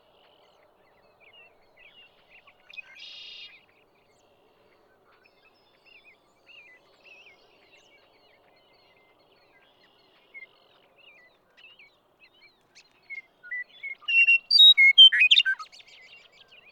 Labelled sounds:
Western Meadowlark (Sturnella neglecta)
- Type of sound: song